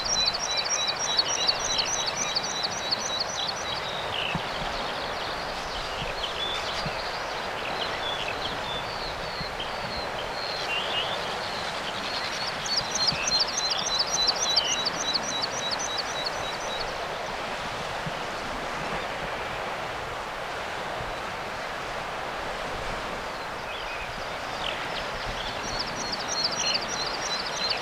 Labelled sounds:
Meadow Pipit (Anthus pratensis)
- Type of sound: song